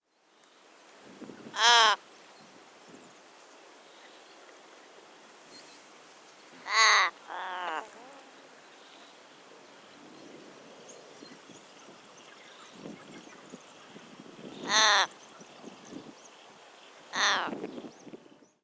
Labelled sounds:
Australian Raven (Corvus coronoides)
- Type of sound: call
- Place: Royal National Park (near Wollongong), New South Wales, Australia
- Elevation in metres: 10
- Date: 2013-07-03 13:30
- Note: One bird coming rather close, trying to steal some pieces of bread. Recording slightly modified (some high-pass filtering, noise removal)